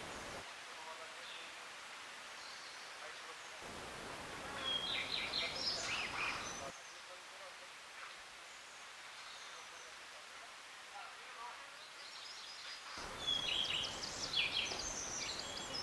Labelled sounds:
Common Redstart (Phoenicurus phoenicurus)
- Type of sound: song